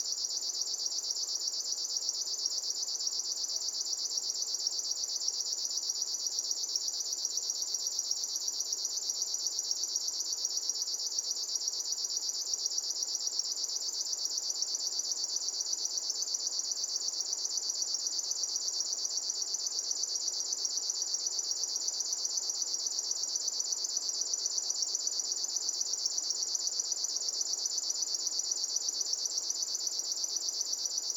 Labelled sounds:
River Warbler (Locustella fluviatilis)
- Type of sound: song